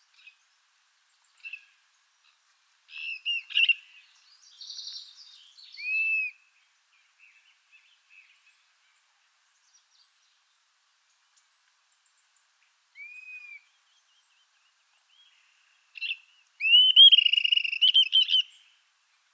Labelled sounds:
Dusky-capped Flycatcher (Myiarchus tuberculifer)